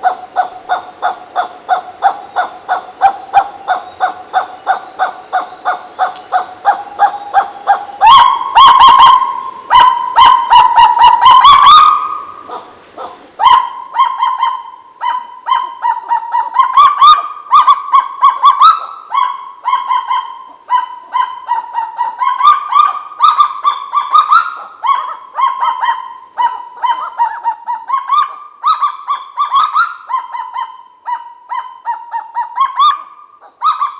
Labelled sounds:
Kagu (Rhynochetos jubatus)
- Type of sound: song
- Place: Parc Provincial de La Riviere bleue, New Caledonia, France
- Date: 2009-07-01
- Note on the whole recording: Display of 3 female and 1 male